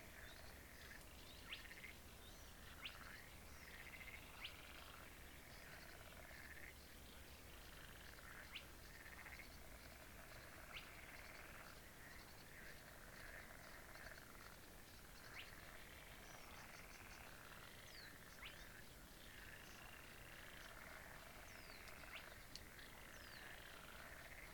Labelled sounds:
Baillon's Crake (Zapornia pusilla)
- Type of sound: song